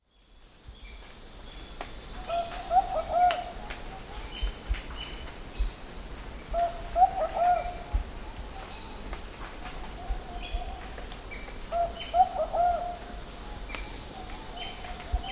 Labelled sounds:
Short-billed Pigeon (Patagioenas nigrirostris)
- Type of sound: song
- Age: adult
- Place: PN Piedras Blancas (near La Gamba), Puntarenas, Costa Rica
- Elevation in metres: 150
- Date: 2023-07-03 09:17